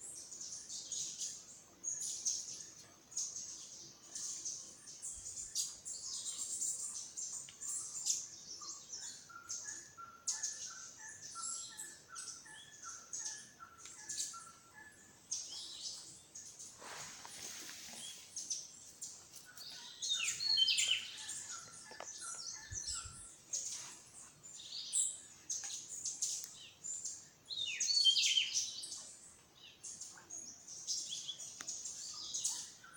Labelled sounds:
Tawny-crested Tanager (Tachyphonus delatrii)
- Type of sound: song